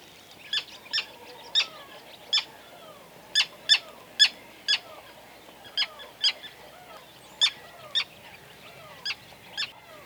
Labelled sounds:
Common Tern (Sterna hirundo)
- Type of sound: call
- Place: Rheindelta: Neuer Rhein Mündung, Lagune, Hard, Vorarlberg, Austria
- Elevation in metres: 400
- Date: 2021-05-12 17:30